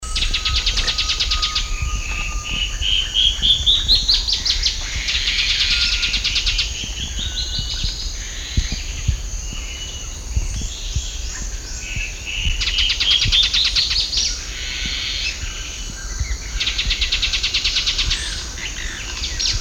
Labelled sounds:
Dusky-throated Antshrike (Thamnomanes ardesiacus)
- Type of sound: call, song
- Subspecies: ardesiacus
- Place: Orellana: 'Maxus' road km 37 (27 km SSE Pompeya), Ecuador
- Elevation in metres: 250
- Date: 1994-07-28